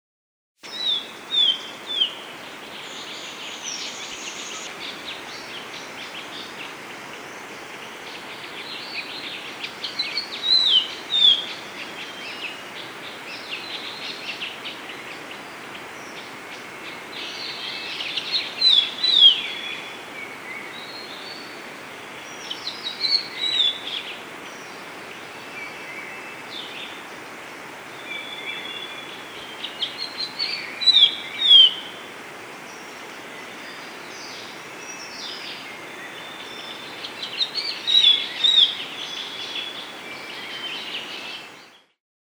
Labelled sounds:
Black-winged Cuckooshrike (Lalage melaschistos)
- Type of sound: song
- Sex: male
- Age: adult
- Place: below Gasa, Bhutan
- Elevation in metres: 2200
- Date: 1994-05-24 09:00